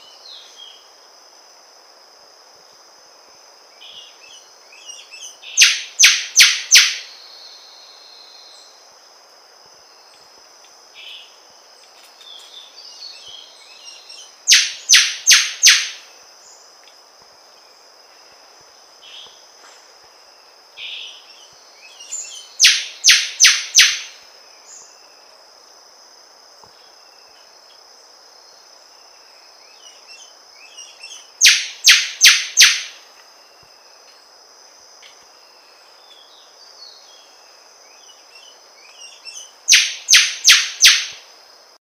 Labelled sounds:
Chestnut-backed Jewel-babbler (Ptilorrhoa castanonota)
- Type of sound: call